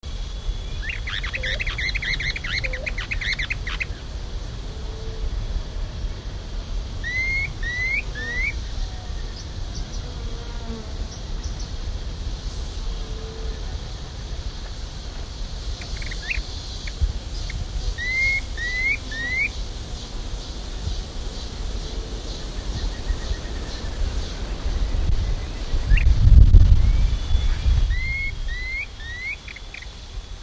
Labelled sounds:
Planalto Tyrannulet (Phyllomyias fasciatus)
- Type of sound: call
- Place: Rio Doce State Forest Park, Minas Gerais, Brazil
- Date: 1996-12-25
- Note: score for first call. also several series of triple drawn out notes